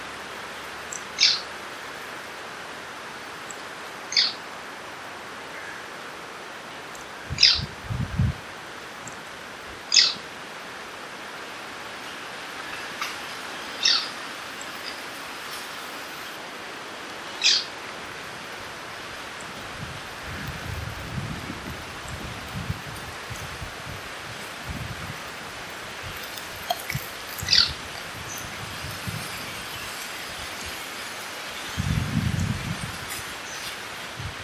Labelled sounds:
White-bearded Manakin (Manacus manacus)
- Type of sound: call
- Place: Pontal da Barra, Maceió, Alagoas, Brazil
- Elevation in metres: 0
- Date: 2022-01-08 11:04